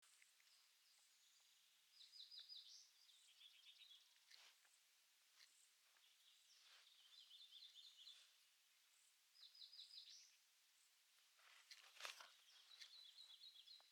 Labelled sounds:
Yellow-eyed Junco (Junco phaeonotus)
- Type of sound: song
- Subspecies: palliatus
- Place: Old Baldy Trail, Madera Canyon, Santa Cruz County, Arizona, United States
- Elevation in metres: 2100
- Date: 2016-07-03 13:30
- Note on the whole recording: Recorded along trail between trailhead parking area and Josephine Saddle. Recording edited for clarity